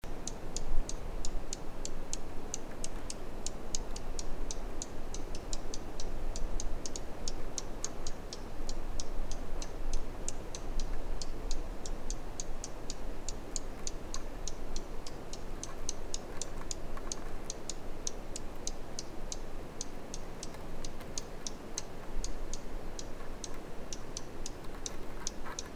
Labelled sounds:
Dark-eyed Junco (Junco hyemalis)
- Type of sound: call
- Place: Hills above Goldstream Provincial Park campground, Langford, Vancouver Island, BC, Canada
- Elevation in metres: 300
- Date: 2013-03-03 10:50